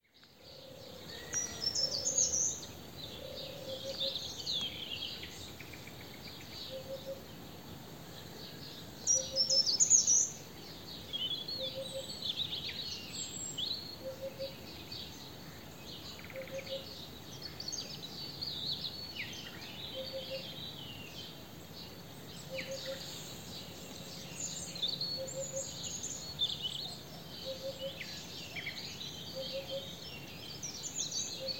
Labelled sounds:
Eurasian Hoopoe (Upupa epops)
- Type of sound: song
- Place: Cuenca Alta del Manzanares (near Miraflores de la Sierra), Madrid, Community of Madrid, Spain
- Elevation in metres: 1000
- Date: 2020-05-20 8:46